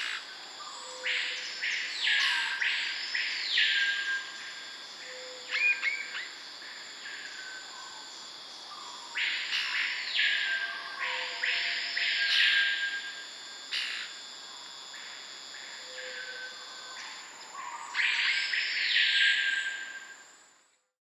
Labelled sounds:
Guianan Warbling Antbird (Hypocnemis cantator)
- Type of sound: call